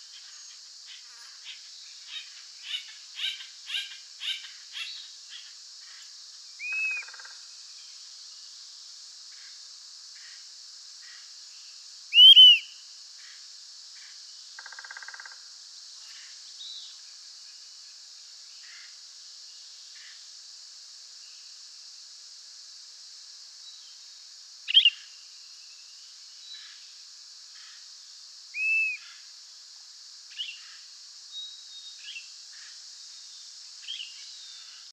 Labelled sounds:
Dusky-capped Flycatcher (Myiarchus tuberculifer)
- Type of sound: call